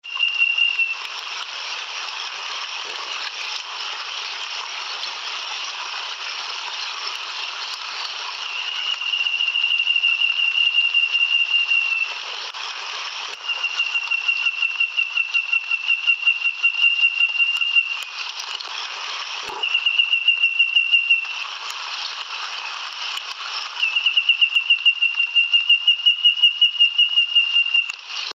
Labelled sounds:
Narino Tapaculo (Scytalopus vicinior)
- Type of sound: song
- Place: Tandayapa Bird Lodge, Tandayapa Valley, Pichincha, Ecuador
- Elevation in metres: 1750
- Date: 2007-01-13
- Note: Recorded in the rain behind Tandayapa Bird Lodge. Responce to playback of a lesser quality recording I didn't upload